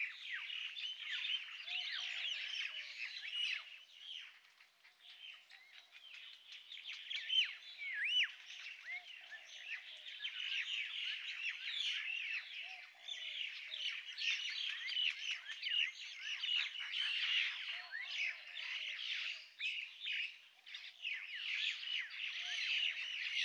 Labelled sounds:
Crested Myna (Acridotheres cristatellus)